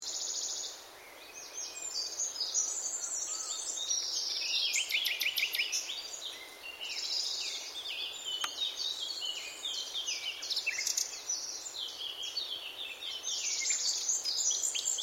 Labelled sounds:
Western Bonelli's Warbler (Phylloscopus bonelli)
- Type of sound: song
- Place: La Teste-de-Buch, Gironde, Aquitaine, France
- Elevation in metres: 30
- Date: 2013-04-27 09:30